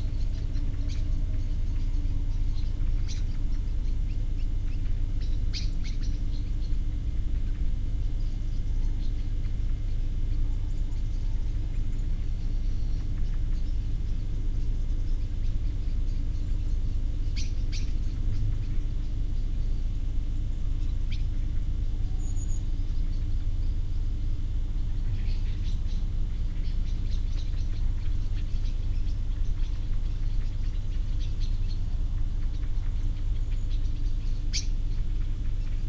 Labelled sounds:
Common Blackbird (Turdus merula)